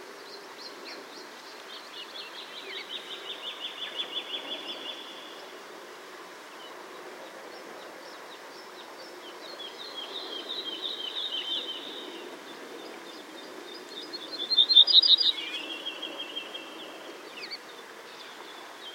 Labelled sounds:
Ortolan Bunting (Emberiza hortulana)
- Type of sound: song